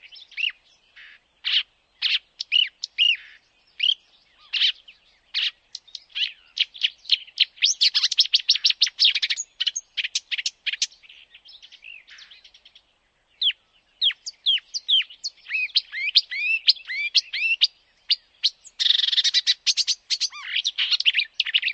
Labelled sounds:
Marsh Warbler (Acrocephalus palustris)